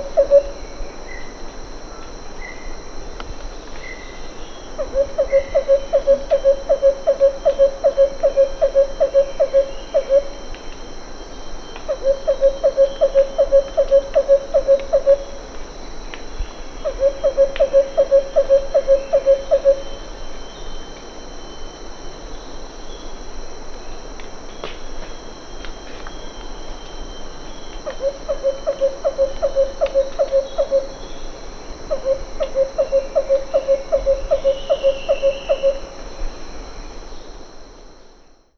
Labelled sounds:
Golden-whiskered Barbet (Psilopogon chrysopogon)
- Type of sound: song